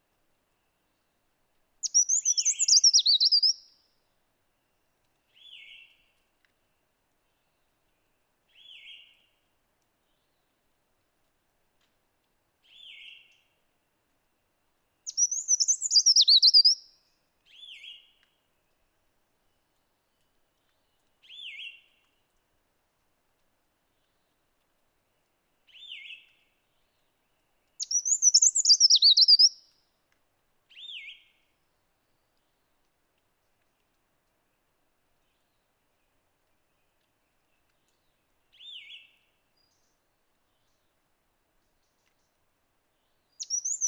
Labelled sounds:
Scaly-breasted Cupwing (Pnoepyga albiventer)
- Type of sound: song